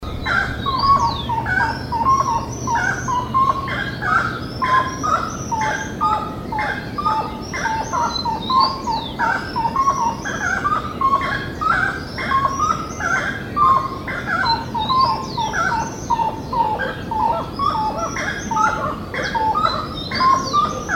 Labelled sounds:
Grey-cowled Wood Rail (Aramides cajaneus)
- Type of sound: duet
- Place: Salta: Vaqueros at Río Los Yacones, Argentina
- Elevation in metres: 1270
- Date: 2022-12-28 05:58